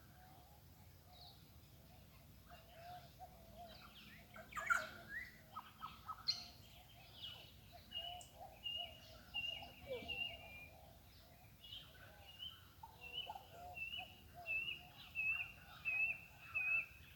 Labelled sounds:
Black Butcherbird (Melloria quoyi)
- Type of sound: song